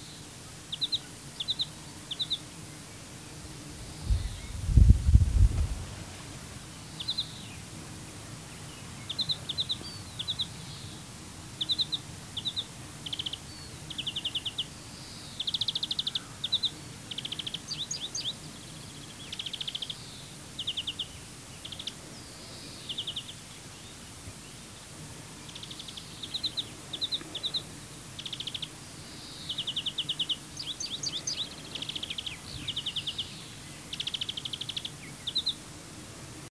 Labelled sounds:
European Greenfinch (Chloris chloris)
- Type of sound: song